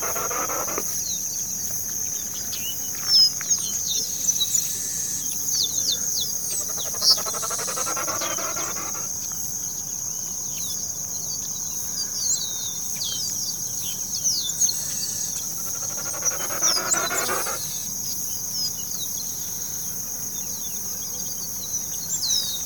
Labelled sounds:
South American Snipe (Gallinago paraguaiae)
- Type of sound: flight call